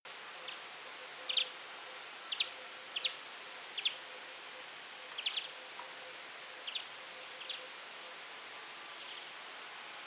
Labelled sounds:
European Greenfinch (Chloris chloris)
- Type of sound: flight call
- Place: Arnhem, Arnhem, Gelderland, Netherlands
- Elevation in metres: 10
- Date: 2016-07-24 06:50